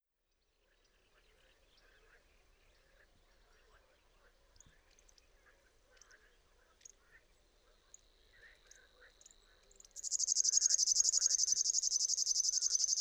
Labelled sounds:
River Warbler (Locustella fluviatilis)
- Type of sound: song
- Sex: male
- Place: Uckermark (near Schwedt), Gatow, Fiddichower Polder, Brandenburg, Germany
- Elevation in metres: 0
- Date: 2023-06-18 19:53